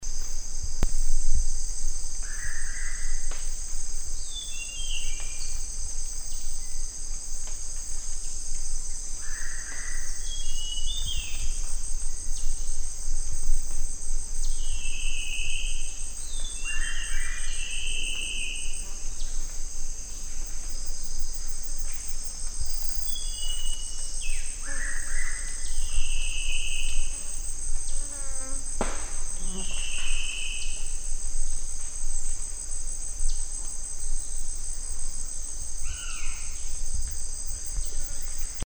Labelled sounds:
Sulawesi Blue Flycatcher (Cyornis omissus)
- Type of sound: call
- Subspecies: omissus
- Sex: male
- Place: Pulau Batudaka, Togian Islands, nr Unauna, Indonesia
- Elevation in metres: 60
- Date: 2011-06-21
- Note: The taxon on Togian Islands may be different from the one on mainland Sulawesi